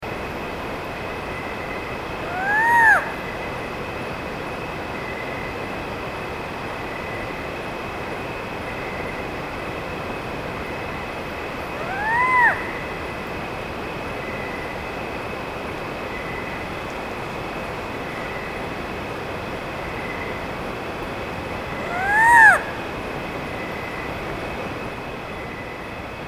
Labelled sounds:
Black-banded Owl (Strix huhula)
- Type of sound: call
- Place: El Incienso, Peru
- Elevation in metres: 2100
- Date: 2016-10-05 19:00